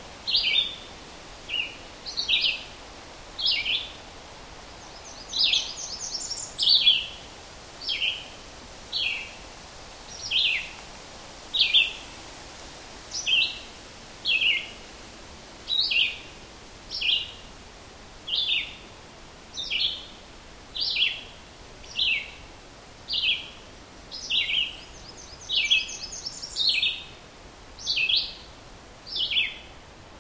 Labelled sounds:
Red-eyed Vireo (Vireo olivaceus)
- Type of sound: song